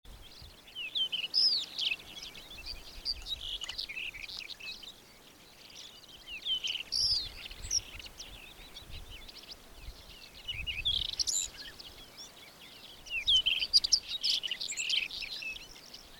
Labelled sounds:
Rufous-tailed Scrub Robin (Cercotrichas galactotes)
- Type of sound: song
- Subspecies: familiaris
- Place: Kyzylkol Lake, Kazakhstan
- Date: 2009-05-07 10:00